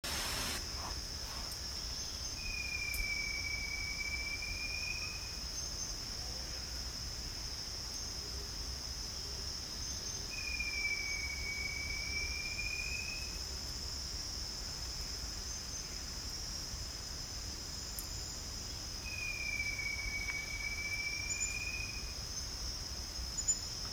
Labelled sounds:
Rufous-capped Antthrush (Formicarius colma)
- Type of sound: song
- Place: Centro de Investigación y Conservación de Río Los Amigos (CICRA), Peru
- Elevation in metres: 260
- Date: 2018-07-11 09:00